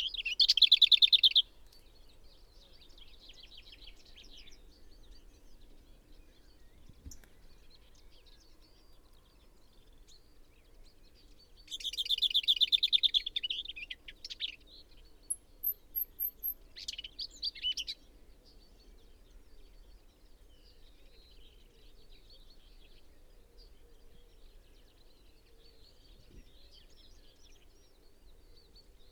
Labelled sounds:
Lesser Whitethroat (Curruca curruca)
- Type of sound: song